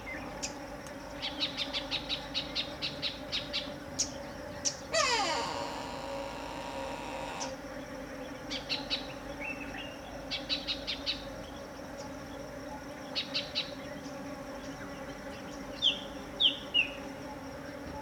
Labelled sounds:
Grey Go-away-bird (Crinifer concolor)
- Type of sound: call